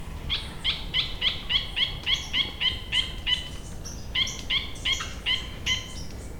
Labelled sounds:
Sulphur-bellied Tyrant-Manakin (Neopelma sulphureiventer)
- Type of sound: song
- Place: Rio San Isidro, Santa Cruz, BO, Bolivia
- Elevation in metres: 250
- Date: 2006-07-30 08:00
- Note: track T892. Habitat: riverine Guadua bamboo. Perch height: 2m. Distance to observer: 5m. Id-ed by: Voice+Sight. Sex of main vocalizer: M. Number vocalizing: 1